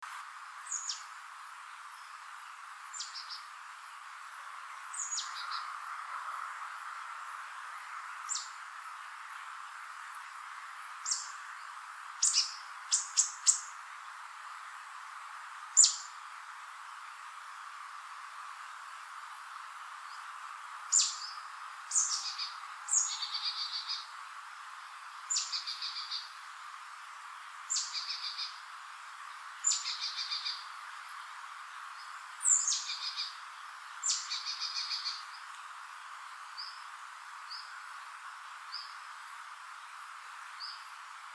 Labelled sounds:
Marsh Tit (Poecile palustris)
- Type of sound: call
- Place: Augsburg, Siebentischwald, east of past Behringer Hof, Germany
- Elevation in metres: 500
- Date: 2017-08-14 17:00
- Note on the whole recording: in mixed forest -- sound was trapped (!) ..habi:'TANE.a-TÜ-REWE' ---- this is a 4 days lasting try to record birds in moult -...i fastened my recorder on a little tree, in a seldom of humans entered place in mixed forest -- ...sorry for the 'not so nice' acustis-noise-polution: this is a waterfall of river Lech -- ( ...and cars and train of some km's away routs)